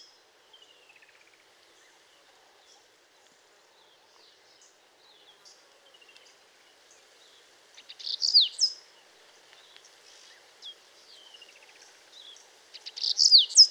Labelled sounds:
Cinnamon-breasted Bunting (Emberiza tahapisi)
- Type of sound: song